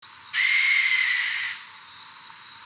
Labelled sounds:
Yellow-throated Woodpecker (Piculus flavigula)
- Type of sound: call
- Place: RPPN Estação Veracel, Porto Seguro-BA, Bahia, Brazil
- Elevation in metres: 80
- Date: 2019-07-14 05:30
- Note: FCF 2716